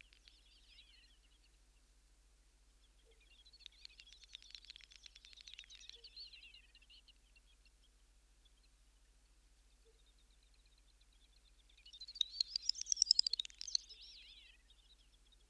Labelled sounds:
Great Snipe (Gallinago media)